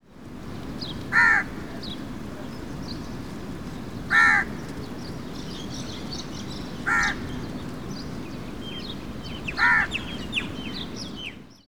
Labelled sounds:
House Crow (Corvus splendens)
- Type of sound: call
- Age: adult
- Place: Qurum Park Heritage Village (near Muscat), Muscat Governorate, Oman
- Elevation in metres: 10
- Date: 2023-04-02 09:30